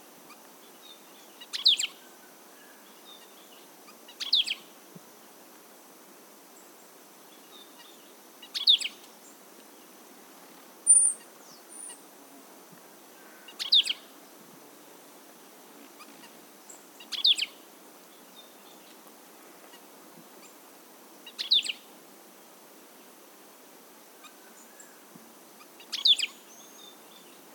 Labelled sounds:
Chestnut-breasted Chlorophonia (Chlorophonia pyrrhophrys)
- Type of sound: call